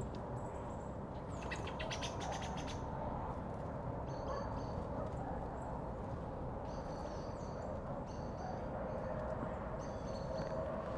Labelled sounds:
Song Thrush (Turdus philomelos)
- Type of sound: alarm call